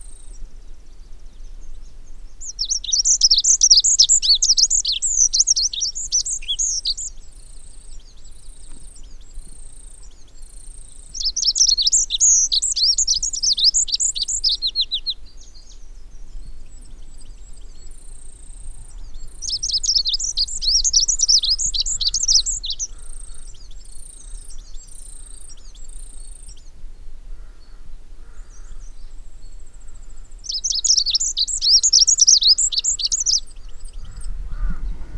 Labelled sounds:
Olive-backed Pipit (Anthus hodgsoni)
- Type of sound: song